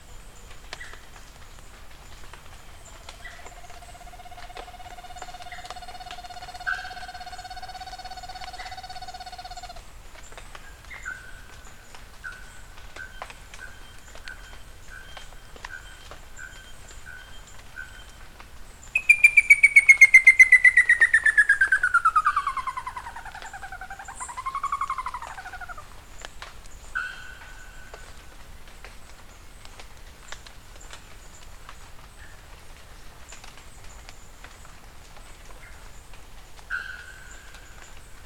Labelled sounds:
Slaty Bristlefront (Merulaxis ater)
- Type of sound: song
- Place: Ubatuba - Folha Seca road, Sao Paulo, Brazil
- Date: 2004-07-23 09:15
- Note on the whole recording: ID certainty 100%. (Archiv. tape 322 side A track 10 seq. C)